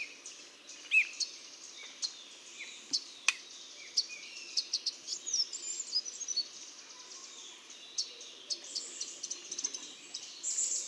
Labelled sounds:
Crimson-backed Sunbird (Leptocoma minima)
- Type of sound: call